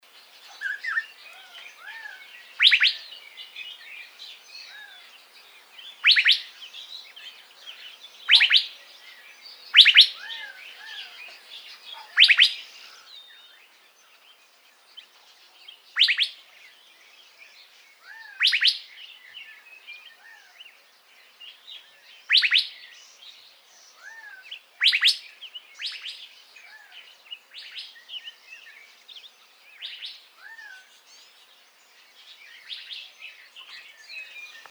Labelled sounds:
Curve-billed Thrasher (Toxostoma curvirostre)
- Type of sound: call, soft call
- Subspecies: celsum
- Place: Portal, Arizona, United States
- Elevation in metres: 1400
- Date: 2009-05-03 08:53